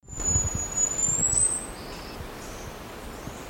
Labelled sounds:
Golden-breasted Fruiteater (Pipreola aureopectus)
- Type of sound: song
- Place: La Mucuy, Merida, Venezuela
- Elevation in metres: 1700